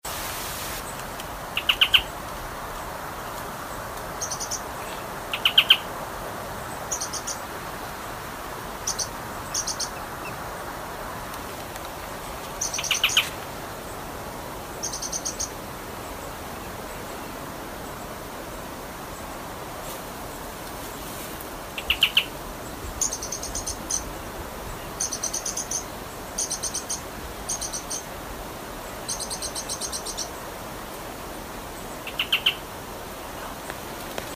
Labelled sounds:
Ochre-flanked Tapaculo (Eugralla paradoxa)
- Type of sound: song
- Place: Parque Nacional Chiloe, Chiloe, X Región, Chile
- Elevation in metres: 10
- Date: 2016-12-31 12:00
- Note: Along edge of trail through shrubby, chaparral-like habitat, interspersed with small, scraggly trees, about 20ft away. Amplified and 96hz high pass filter with Audacity. Can't remember if bird was seen or not